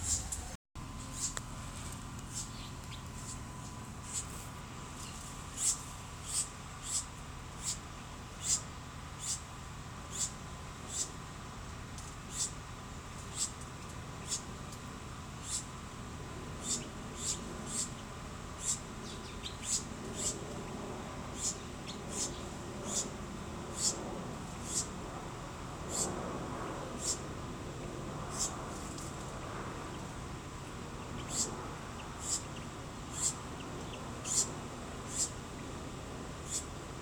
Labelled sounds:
Compact Weaver (Ploceus superciliosus)